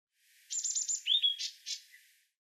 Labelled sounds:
Green-backed Tit (Parus monticolus)
- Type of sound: call
- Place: Hanifl Centre, Landour (Mussoorie), Uttarakhand, India
- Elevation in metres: 2100
- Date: 2017-05-20 07:30